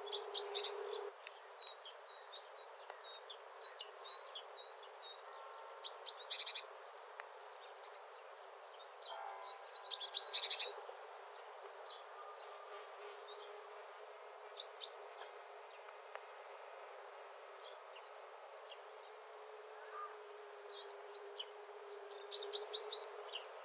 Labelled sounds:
Great Tit (Parus major)
- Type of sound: call